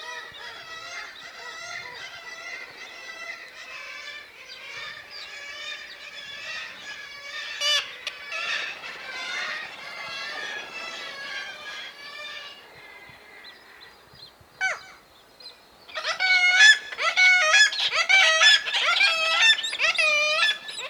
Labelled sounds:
Black-legged Kittiwake (Rissa tridactyla)